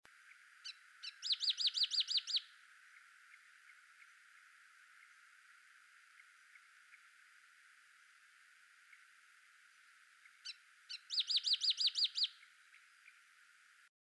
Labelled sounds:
Canyon Towhee (Melozone fusca)
- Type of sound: song
- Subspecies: mesoleuca
- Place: Portal, Arizona, United States
- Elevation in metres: 1400
- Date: 2010-05-19 19:36